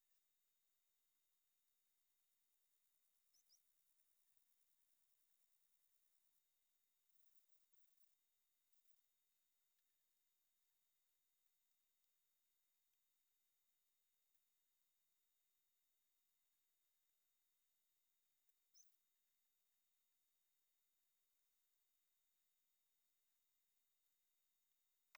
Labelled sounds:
Mercantour Alpine Bush-cricket (Anonconotus mercantouri)
- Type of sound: searching song